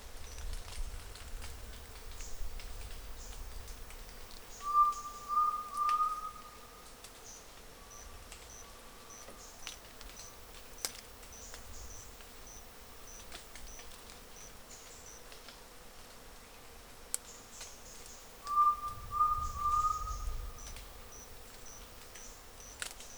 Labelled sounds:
Undulated Tinamou (Crypturellus undulatus)
- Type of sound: song